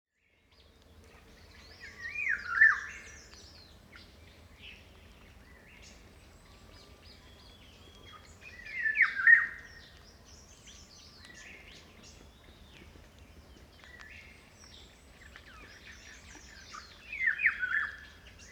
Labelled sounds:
Maroon Oriole (Oriolus traillii)
- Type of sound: call, song
- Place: Shivapuri National Park, Kathmandu, Bagmati Province, Nepal
- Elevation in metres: 2400
- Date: 2023-03-14 09:00